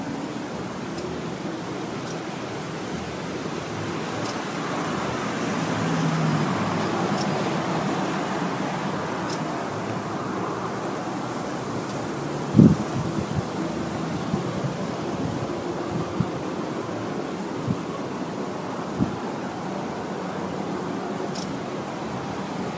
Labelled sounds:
Cozumel Emerald (Cynanthus forficatus)
- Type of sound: call
- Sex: female
- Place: Planetario Cha'an Ka'an, Cozumel, Quintana Roo, Mexico
- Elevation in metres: 10
- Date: 2017-12-11 14:34
- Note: Lots of background noise, somewhat reduced. Female. The best call is the slightly longer trill at the end